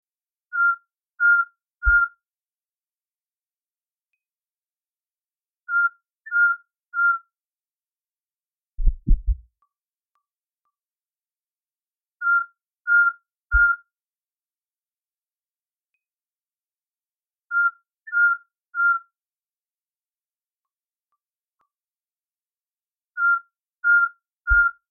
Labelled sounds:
Tamaulipas Pygmy Owl (Glaucidium sanchezi)
- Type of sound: call
- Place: Gomez Farias, Tamaulipas, Mexico
- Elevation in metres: 1200
- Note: 3 note call, where other recordings have 2 and 4 note calls